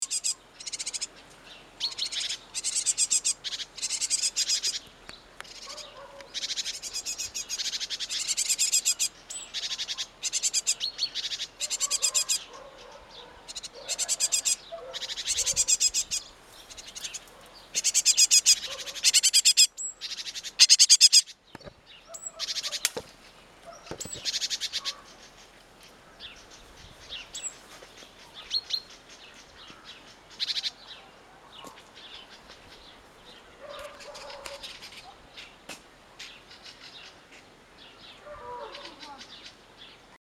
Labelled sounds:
Great Tit (Parus major)
- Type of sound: begging call
- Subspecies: major
- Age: nestling
- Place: Toky, Pidvolochys'kyi district, Ternopil's'ka oblast, Ukraine
- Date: 2020-05-31 19:13